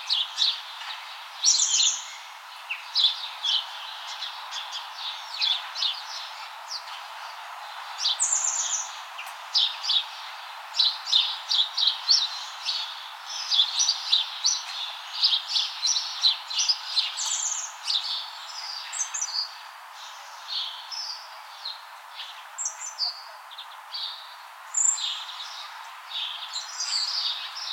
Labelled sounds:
House Sparrow (Passer domesticus)